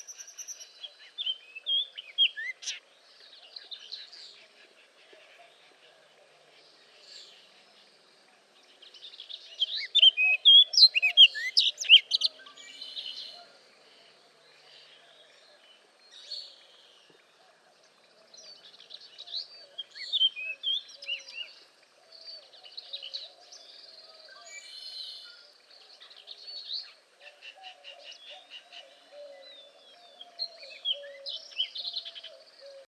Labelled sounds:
Orchard Oriole (Icterus spurius)
- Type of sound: song